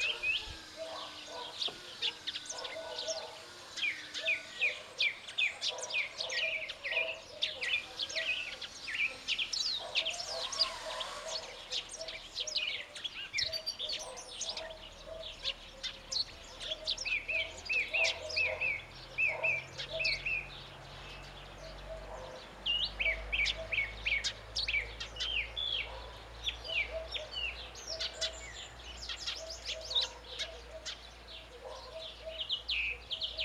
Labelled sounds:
Song Thrush (Turdus philomelos)
- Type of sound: song